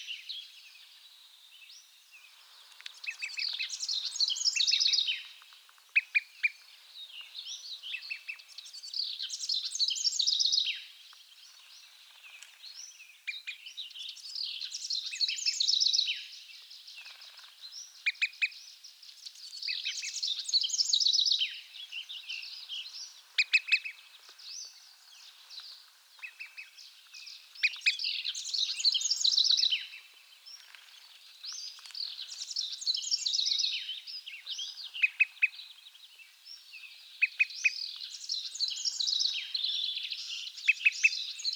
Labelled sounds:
Olive-sided Flycatcher (Contopus cooperi)